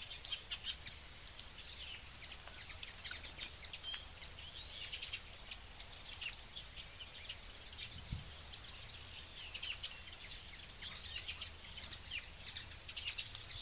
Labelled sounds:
Common Linnet (Linaria cannabina)